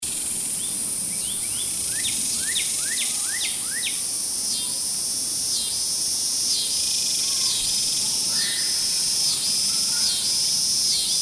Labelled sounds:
Northern Cardinal (Cardinalis cardinalis)
- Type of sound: call
- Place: Arlington, Tarrant County, Texas, United States
- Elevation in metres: 150
- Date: 2015-07-27 20:21